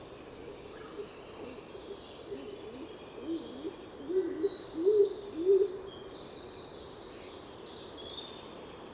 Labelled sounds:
Stock Dove (Columba oenas)
- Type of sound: song
- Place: Ville-d'Avray, Hauts-de-Seine, Île-de-France, France
- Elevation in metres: 130
- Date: 2020-04-04 07:00